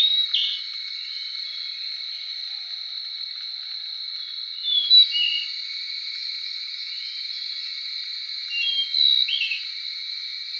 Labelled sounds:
Ryukyu Flycatcher (Ficedula owstoni)
- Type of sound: song